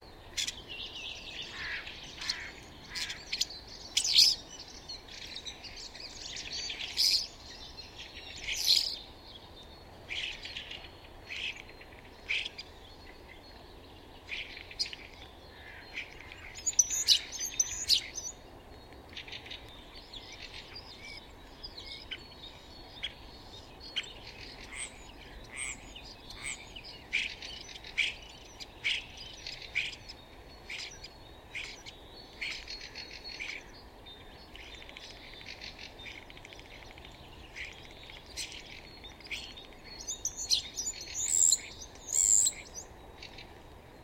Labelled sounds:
Common Starling (Sturnus vulgaris)
- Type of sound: song
- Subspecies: vulgaris
- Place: Hämeenlahti, Jyväskylä, Central Finland, Finland
- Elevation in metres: 80
- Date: 2015-04-04 07:00